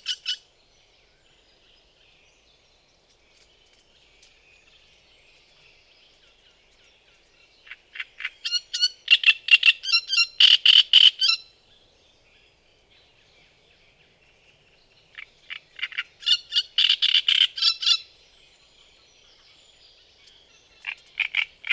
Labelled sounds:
Great Reed Warbler (Acrocephalus arundinaceus)
- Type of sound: song